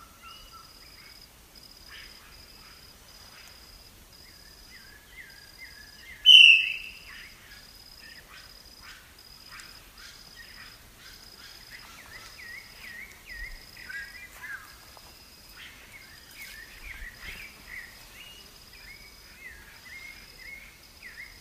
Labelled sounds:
Brown Tinamou (Crypturellus obsoletus)
- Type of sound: call